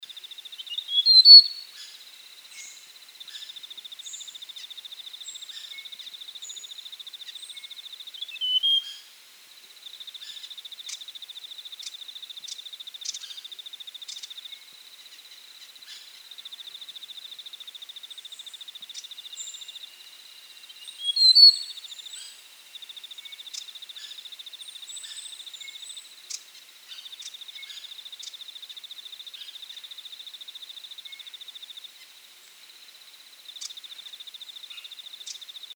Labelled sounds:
Mountain Tailorbird (Phyllergates cucullatus)
- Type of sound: call, song
- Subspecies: stentor
- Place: Wolo, Kolaka Regency, South East Sulawesi, Indonesia
- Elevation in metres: 1900
- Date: 2018-09-17 10:00